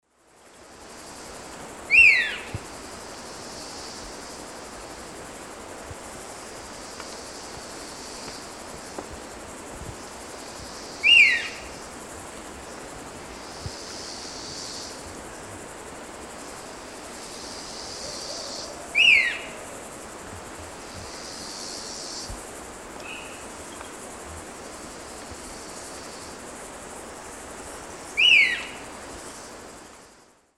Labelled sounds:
Olive-backed Woodcreeper (Xiphorhynchus triangularis)
- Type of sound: call
- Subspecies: triangularis
- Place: Napo: 'Cabañas San Isidro', 1-2 km SW Cosanga, Ecuador
- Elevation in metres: 2050
- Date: 1999-12-18